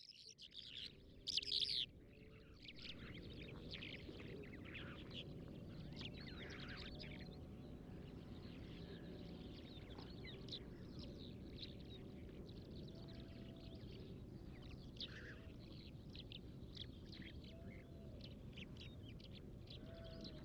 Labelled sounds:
Bimaculated Lark (Melanocorypha bimaculata)
- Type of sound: flight call
- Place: Dubai, United Arab Emirates
- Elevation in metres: 110
- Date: 2023-02-05 09:00